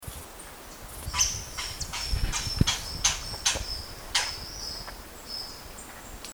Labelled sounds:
Lineated Foliage-gleaner (Syndactyla subalaris)
- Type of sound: call
- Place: Parque Natural Chicaque, Cundinamarca, Colombia
- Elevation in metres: 2300
- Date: 2016-01-07 12:00